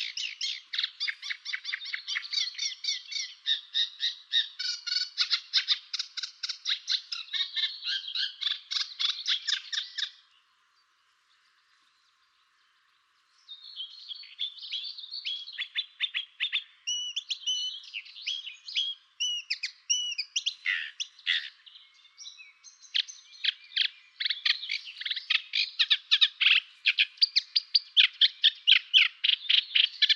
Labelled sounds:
Eurasian Reed Warbler (Acrocephalus scirpaceus)
- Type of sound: song